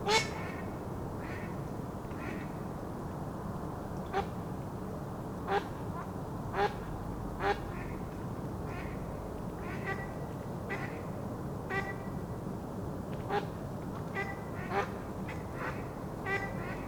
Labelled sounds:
Mallard (Anas platyrhynchos)
- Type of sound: autumn call